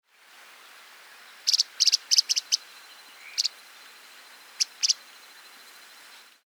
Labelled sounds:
Stout Cisticola (Cisticola robustus)
- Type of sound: call
- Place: Hillood Farm, Mwinilunga, North-western Province, Zambia
- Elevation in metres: 1400
- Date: 2020-06-29